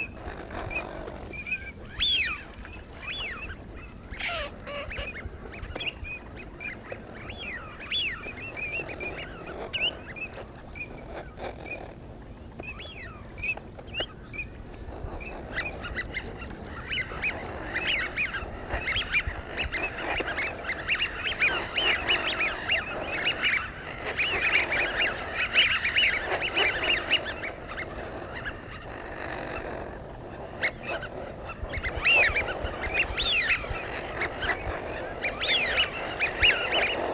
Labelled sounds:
Eurasian Wigeon (Mareca penelope)